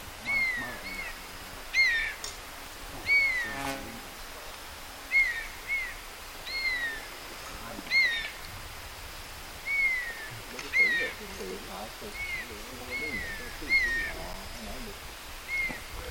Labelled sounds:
Sulawesi Hawk-Eagle (Nisaetus lanceolatus)
- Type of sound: call
- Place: Lore Lindu National Park, Sulawesi, Indonesia
- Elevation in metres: 1900
- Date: 2014-09-10 10:30